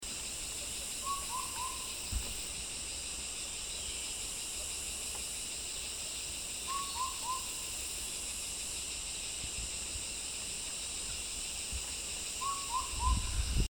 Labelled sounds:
Sunda Scimitar Babbler (Pomatorhinus bornensis)
- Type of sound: call
- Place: Telecom loop. Fraser's Hill (Bukit Fraser), Pahang, Malaysia
- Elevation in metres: 1300
- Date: 2022-06-02 07:30